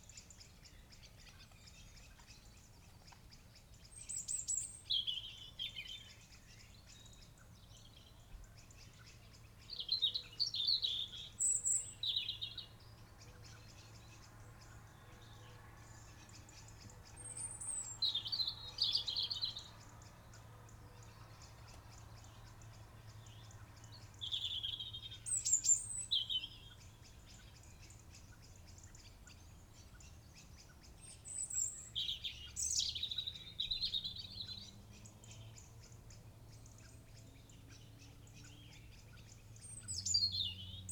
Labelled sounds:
European Robin (Erithacus rubecula)
- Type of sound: song